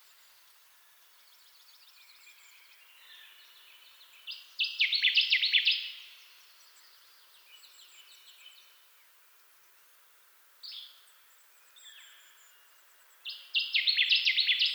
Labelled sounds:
Connecticut Warbler (Oporornis agilis)
- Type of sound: song